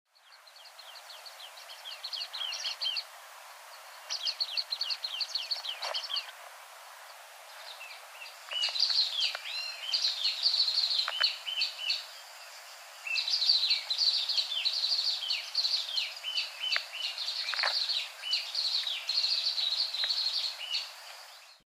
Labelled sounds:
White-chinned Prinia (Schistolais leucopogon)
- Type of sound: song
- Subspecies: reichenowi
- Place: outside Ruma NP @ Kamato Gate, Kenya
- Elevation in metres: 1250
- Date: 2017-11-29 10:00